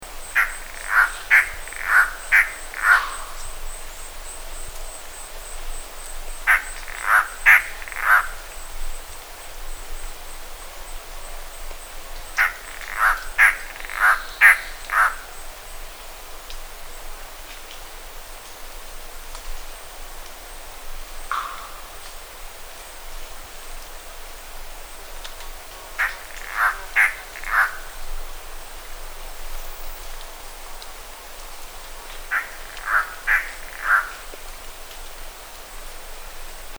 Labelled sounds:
Grey Antbird (Cercomacra cinerascens)
- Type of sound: canto
- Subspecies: iterata
- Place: Abunã - Transecto 10 - MD, Porto Velho-RO, Rondônia, Brazil
- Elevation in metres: 105
- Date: 2015-11-08 09:20
- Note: habitat:Amazônia - Campinarana; recorder:Sony PCM-M10; microphone:Sennheiser ME-066; volume setting:7.; weather:Ensolarado